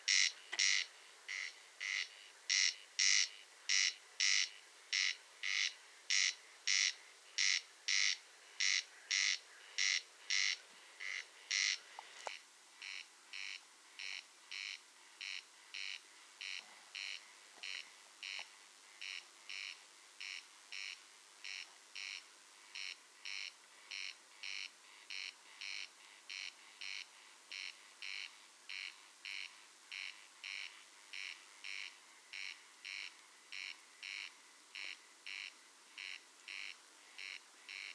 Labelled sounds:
Corn Crake (Crex crex)
- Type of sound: song